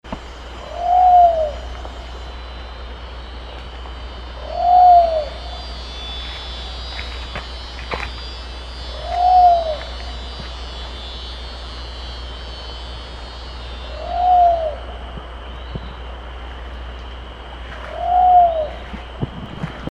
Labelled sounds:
Ruddy Pigeon (Patagioenas subvinacea)
- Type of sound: call
- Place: Cristalino Jungle Lodge, Alta Floresta, Mato Grosso, Brazil
- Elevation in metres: 260
- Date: 2018-10-19 09:00
- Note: In igapo forest